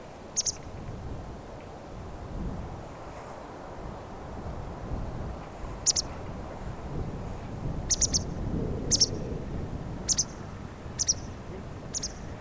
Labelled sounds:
White Wagtail (Motacilla alba)
- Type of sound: call, flight call
- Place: Muntasar oasis, Oman
- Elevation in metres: 130
- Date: 2023-10-28 09:00